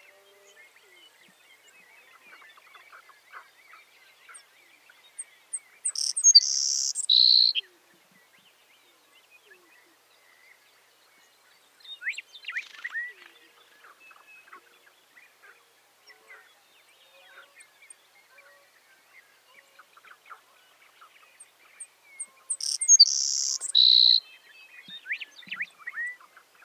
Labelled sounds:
Savannah Sparrow (Passerculus sandwichensis)
- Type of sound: song